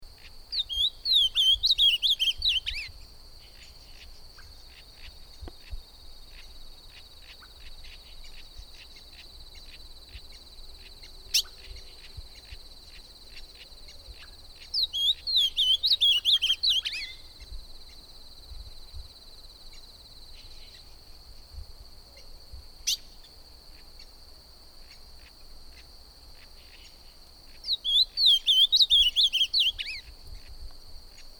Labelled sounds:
Ultramarine Grosbeak (Cyanoloxia brissonii)
- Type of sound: call, song
- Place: Monte Alegre, Telêmaco Borba, Paraná, Brazil
- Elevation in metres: 850
- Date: 2012-07-28 16:00
- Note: FNJV 29631 - Casa da Floresta